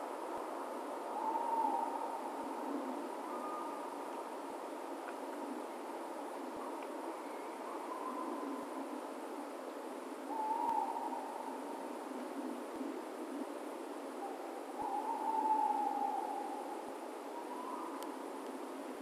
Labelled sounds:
Tawny Owl (Strix aluco)